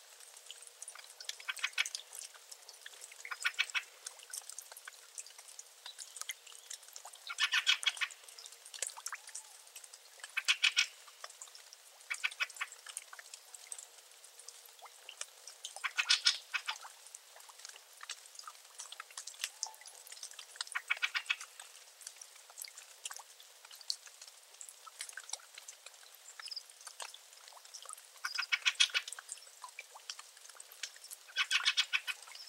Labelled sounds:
Fieldfare (Turdus pilaris)
- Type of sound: call